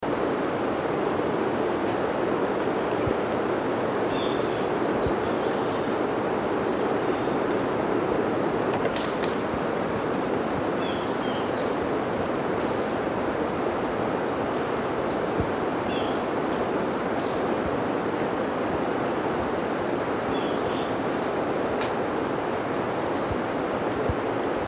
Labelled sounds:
Yellow-throated Tanager (Iridosornis analis)
- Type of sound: call
- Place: Napo: km 11.6 Narupa-Loreto road, Ecuador
- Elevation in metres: 1350
- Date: 2005-03-26 11:50
- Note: In mixed-species flock. Humid primary forest